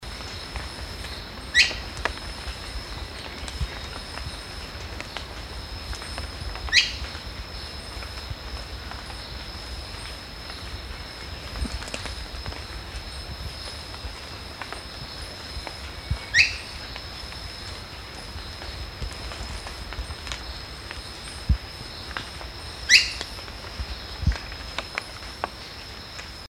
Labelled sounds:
Makira Honeyeater (Meliarchus sclateri)
- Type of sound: call
- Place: Baranaigasi Ridge, Makira, Solomon Islands
- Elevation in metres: 900
- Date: 2006-12-01 05:50
- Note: Not seen. Tape ref. A 534-543